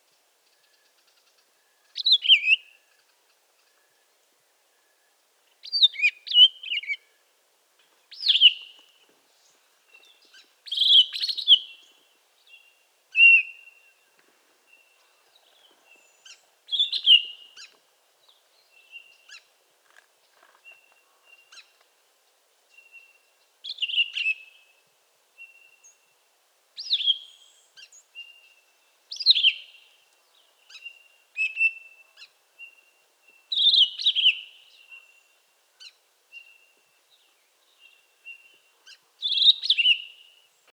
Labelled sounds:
Townsend's Solitaire (Myadestes townsendi)
- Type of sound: call